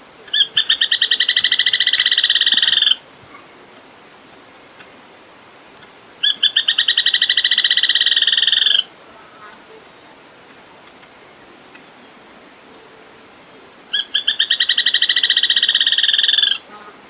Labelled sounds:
Cinereous-breasted Spinetail (Synallaxis hypospodia)
- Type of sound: song
- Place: Piscicultura - Goiânia, Goiânia, Goiás, Brazil
- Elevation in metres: 700
- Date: 2018-12-23 16:44